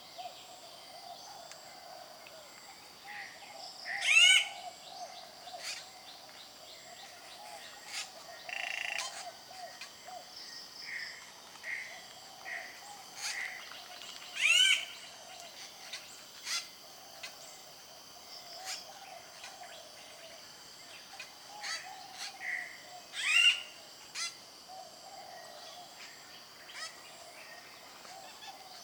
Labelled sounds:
Racket-tailed Treepie (Crypsirina temia)
- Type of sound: call